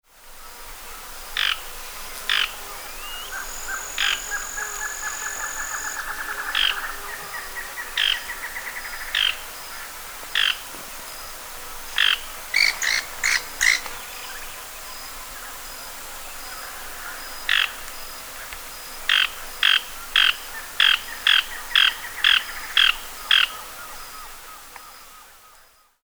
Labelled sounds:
Buff-cheeked Tody-Flycatcher (Poecilotriccus senex)
- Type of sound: canto
- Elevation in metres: 90
- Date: 2018-07-03 09:05